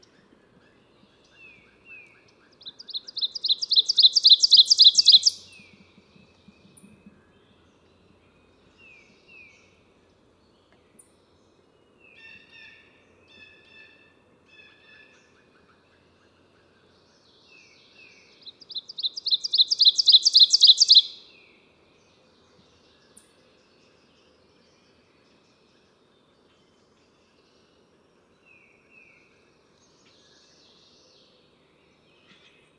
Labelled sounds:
Ovenbird (Seiurus aurocapilla)
- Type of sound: song
- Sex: male
- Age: adult
- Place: Lancy Brook Wetlands Brookline / Mason, Hillsborough County, New Hampshire, United States
- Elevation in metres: 110
- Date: 2021-05-09 07:00